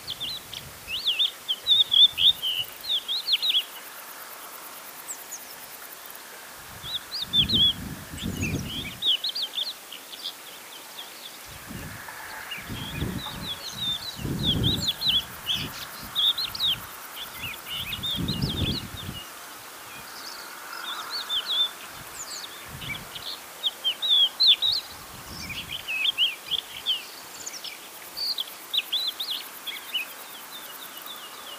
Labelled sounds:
Crested Lark (Galerida cristata)
- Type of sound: song